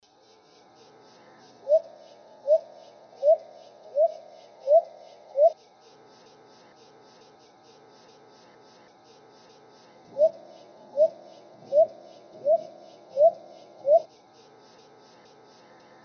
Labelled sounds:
Plain-breasted Ground Dove (Columbina minuta)
- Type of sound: song
- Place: Tremembé, São Paulo, Brazil
- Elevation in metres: 550
- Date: 2013-03-17 10:30